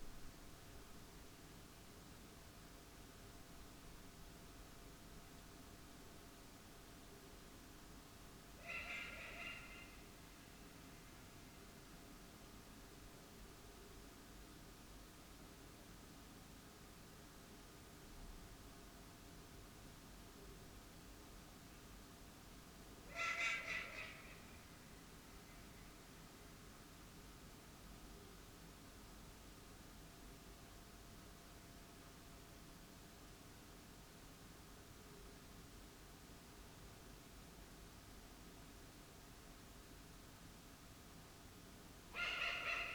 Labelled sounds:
Eurasian Eagle-Owl (Bubo bubo)
- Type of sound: flight call